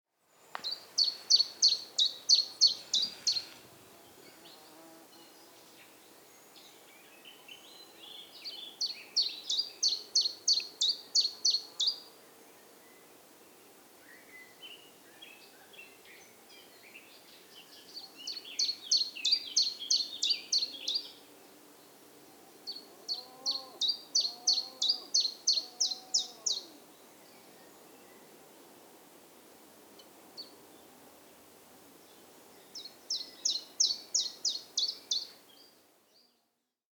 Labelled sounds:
Common Chiffchaff (Phylloscopus collybita)
- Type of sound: song
- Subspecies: menzbieri
- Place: Kelardasht National park (near Makarud), Mazandaran Province, Iran
- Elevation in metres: 1200
- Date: 2022-04-19 07:30